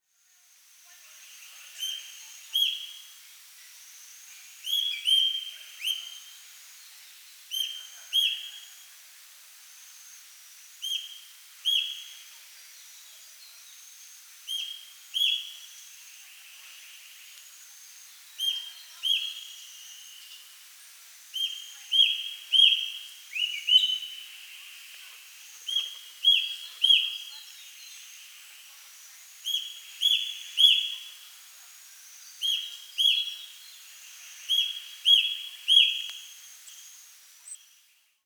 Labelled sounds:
Rusty-breasted Cuckoo (Cacomantis sepulcralis)
- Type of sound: song
- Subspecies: virescens
- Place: Kabupaten Buton, Sulawesi Tenggara, Indonesia
- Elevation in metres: 20
- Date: 2018-08-15 00:00
- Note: Generic location provided. Bird recorded in nearby mangroves during Operation Wallacea expedition